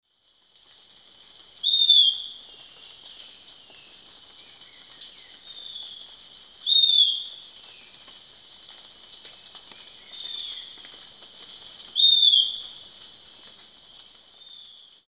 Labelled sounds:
Tawny-faced Gnatwren (Microbates cinereiventris)
- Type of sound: duet
- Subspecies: cinereiventris
- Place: Esmeraldas: Playa de Oro, village and vicinity, Río Santiago, Ecuador
- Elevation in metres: 80
- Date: 1997-06-14